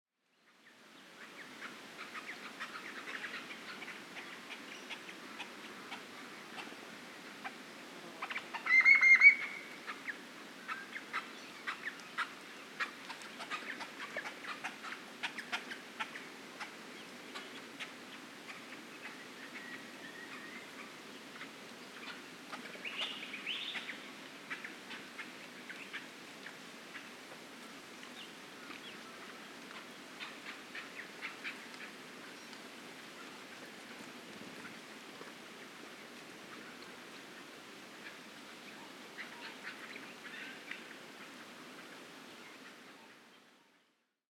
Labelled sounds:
White-browed Babbler (Pomatostomus superciliosus)
- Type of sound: call
- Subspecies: gilgandra
- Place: The Pilliga, New South Wales, Australia
- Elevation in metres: 320
- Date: 2020-06-28 10:30